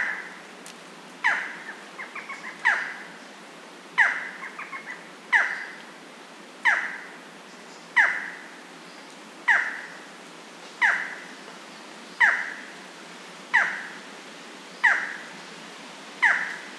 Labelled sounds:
Barred Forest Falcon (Micrastur ruficollis)